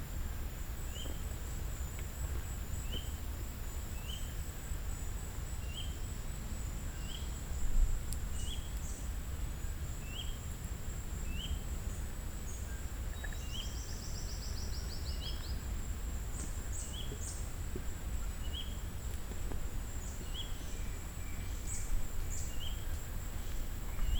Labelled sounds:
White-browed Gnatcatcher (Polioptila bilineata)